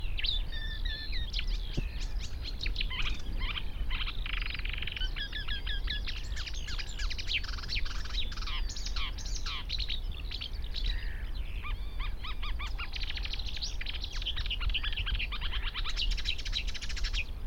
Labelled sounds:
Marsh Warbler (Acrocephalus palustris)
- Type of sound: song
- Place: Gmina Brodnica, śremski, wielkopolskie, Poland
- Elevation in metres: 60
- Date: 2020-05-26 07:30